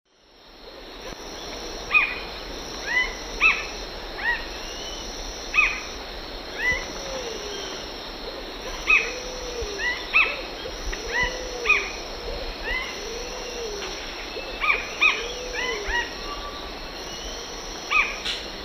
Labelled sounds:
Plain-crowned Spinetail (Synallaxis gujanensis)
- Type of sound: songs
- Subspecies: huallagae
- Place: Orellana: river island at Añangu, Ecuador
- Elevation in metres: 220